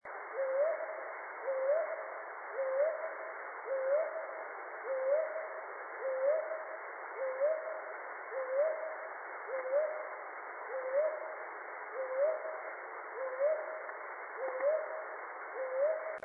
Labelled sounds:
Brown Hawk-Owl (Ninox scutulata)
- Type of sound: song
- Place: Ban Krang, Kaengkrachan NP, Thailand
- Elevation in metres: 320
- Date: 2017-11-02 21:00